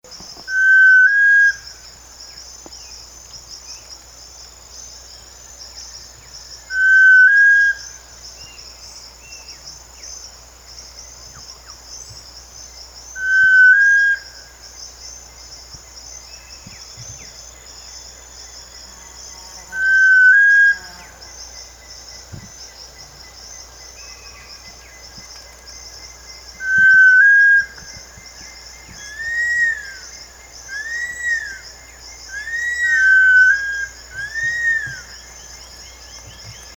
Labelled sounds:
Sunbittern (Eurypyga helias)
- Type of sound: song
- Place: Cristalino Jungle Lodge, Alta Floresta, Mato Grosso, Brazil
- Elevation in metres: 260
- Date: 2018-11-04 06:00
- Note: About 30ft away on small strip of sand along edge of Cristalino River